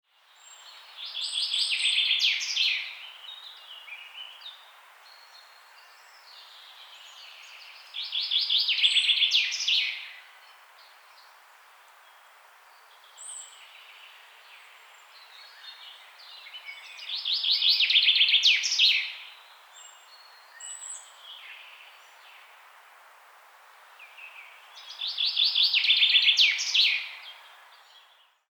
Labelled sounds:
Common Chaffinch (Fringilla coelebs)
- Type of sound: song
- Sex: male
- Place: Iłowo-Osada (near Gmina Iłowo-Osada), Działdowo County, Warmińsko-mazurskie, Poland
- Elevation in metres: 170
- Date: 2014-06-22 07:30